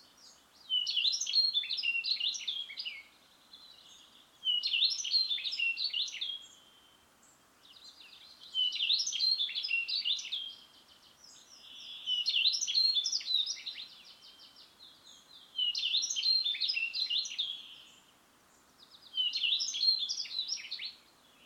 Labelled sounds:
Rustic Bunting (Emberiza rustica)